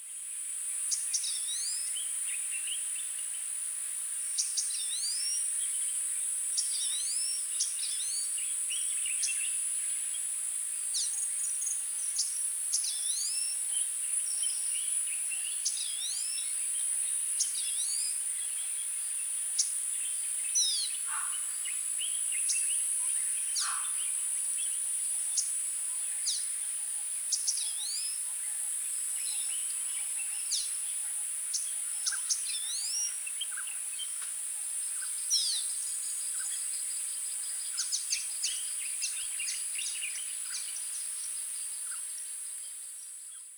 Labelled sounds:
Black-rumped Waxbill (Estrilda troglodytes)
- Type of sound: call
- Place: Wassadou, Tambacounda, Senegal
- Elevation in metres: 10
- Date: 2018-06-15 18:30